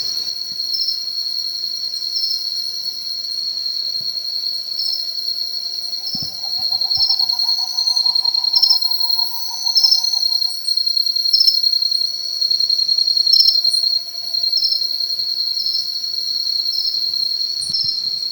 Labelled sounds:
Long-tufted Screech Owl (Megascops sanctaecatarinae)
- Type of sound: song
- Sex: female, male
- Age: adult
- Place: Parque Provincial caá Yarí, departamento Guaraní, Misiones, Argentina
- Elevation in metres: 460
- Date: 2019-02-09 01:20
- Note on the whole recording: Selva Atlántica Interior. Biósfera Yabotí, En el área del registro se presenta un ambiente de selva secundaria, intervenida, con presencia de Pino Paraná (Araucaria angustifolia) en cercanías